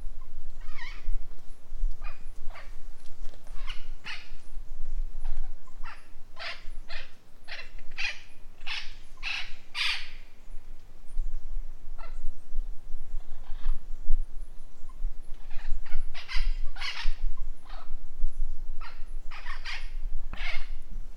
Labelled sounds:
Yellow-eared Parrot (Ognorhynchus icterotis)
- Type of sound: call